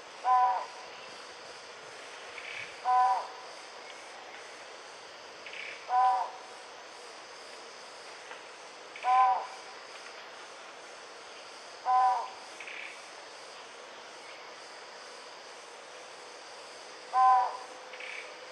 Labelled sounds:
Broad-billed Motmot (Electron platyrhynchum)